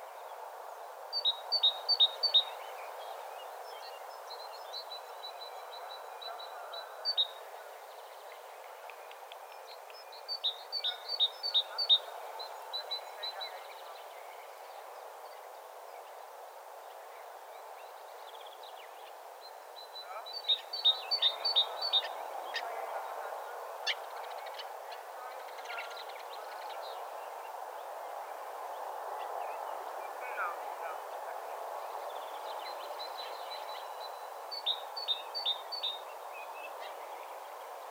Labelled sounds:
Great Tit (Parus major)
- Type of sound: song